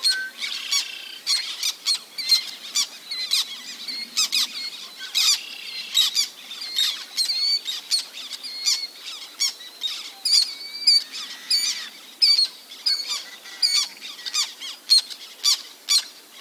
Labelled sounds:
Black Tern (Chlidonias niger)
- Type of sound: call